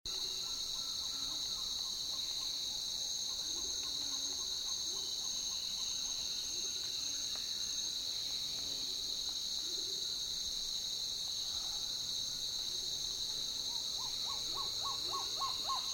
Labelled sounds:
Green-backed Trogon (Trogon viridis)
- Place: PNN Chiribiquete, mesay Alto, Colombia
- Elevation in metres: 350
- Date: 2000-01-01